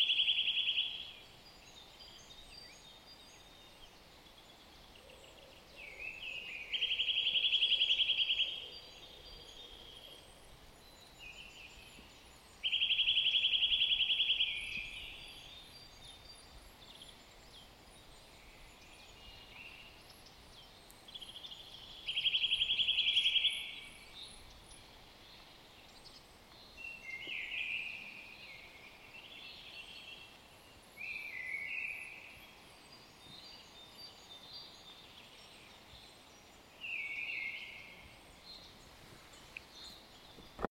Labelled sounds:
Eurasian Nuthatch (Sitta europaea)
- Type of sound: song